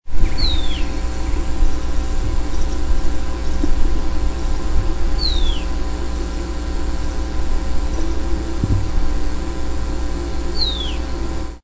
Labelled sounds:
Bolivian Tyrannulet (Zimmerius bolivianus)
- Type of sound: call?
- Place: Abra Marancunca, Puno, Peru
- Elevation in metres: 2110
- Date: 2011-05-29 10:40
- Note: Canopy of montane forest about 6 m. off ground